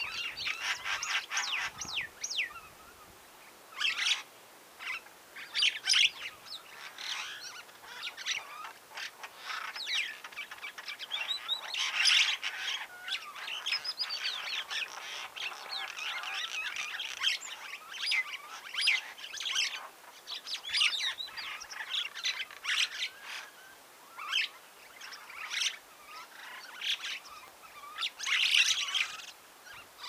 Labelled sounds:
Common Myna (Acridotheres tristis)